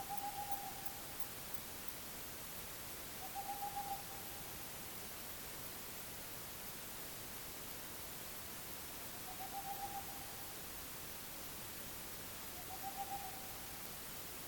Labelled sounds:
Boreal Owl (Aegolius funereus)
- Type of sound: song